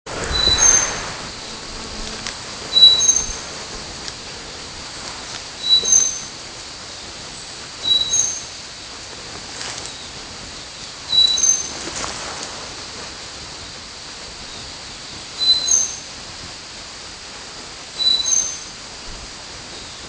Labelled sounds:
Large-billed Leaf Warbler (Phylloscopus magnirostris)
- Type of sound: call
- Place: Munnar, Kerala, India
- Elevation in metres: 1500
- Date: 2012-12-09 13:03